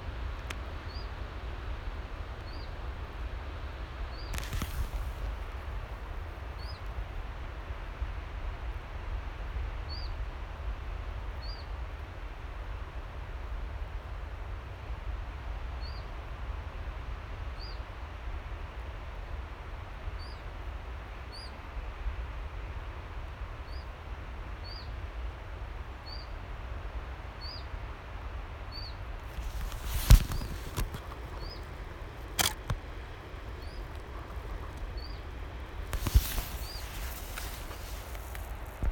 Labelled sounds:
Common Chiffchaff (Phylloscopus collybita)
- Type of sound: call